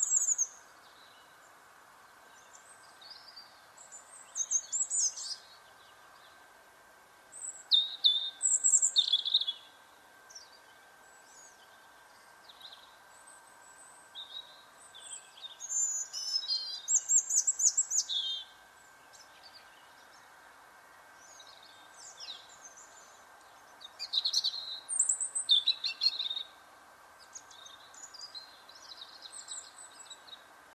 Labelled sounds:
European Robin (Erithacus rubecula)